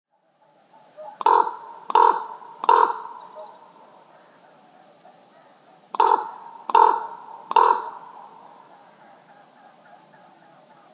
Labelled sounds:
Northern Raven (Corvus corax)
- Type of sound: call
- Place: Saunja, Noarootsi Parish, Lääne maakond, Estonia
- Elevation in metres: 0
- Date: 2017-03-11 14:06